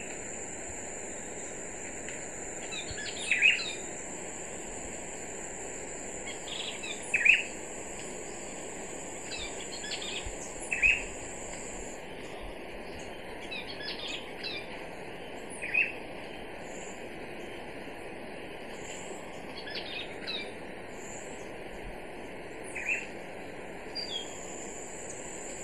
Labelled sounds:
Chestnut-breasted Chlorophonia (Chlorophonia pyrrhophrys)
- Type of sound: call